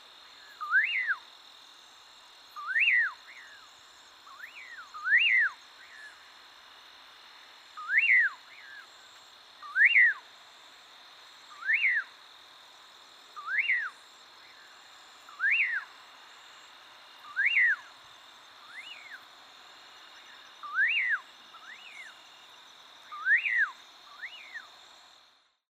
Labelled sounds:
Pauraque (Nyctidromus albicollis)
- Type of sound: song